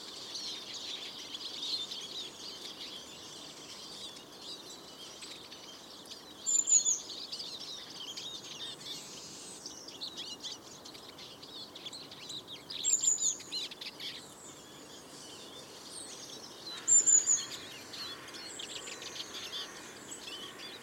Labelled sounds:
Eurasian Siskin (Spinus spinus)